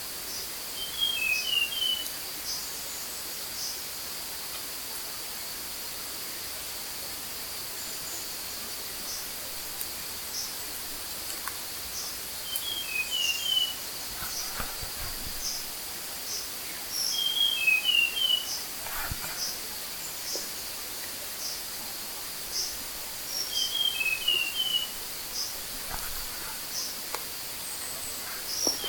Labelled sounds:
Mangrove Blue Flycatcher (Cyornis rufigastra)
- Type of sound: song
- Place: Nug As Alcoy Cebu, Philippines
- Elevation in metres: 200
- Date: 2019-04-24 08:30